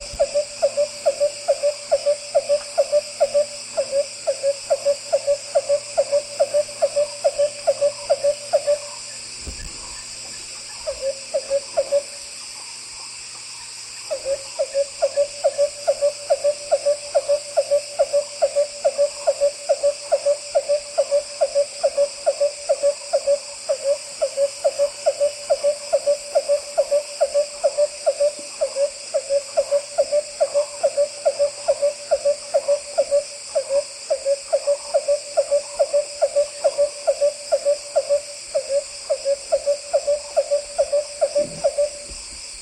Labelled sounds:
Golden-whiskered Barbet (Psilopogon chrysopogon)
- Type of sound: call
- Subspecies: laeta
- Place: Bukit Tinggi, Bentong, Pahang, Malaysia
- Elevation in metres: 900
- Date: 2014-07-29 09:30